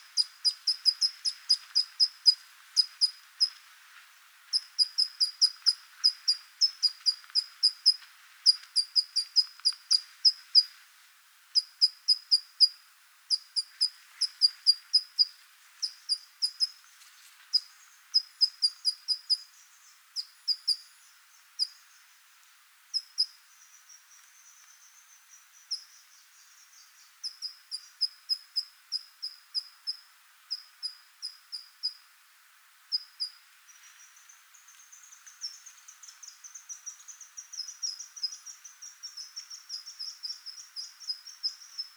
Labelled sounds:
Manipur Fulvetta (Fulvetta manipurensis)
- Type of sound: call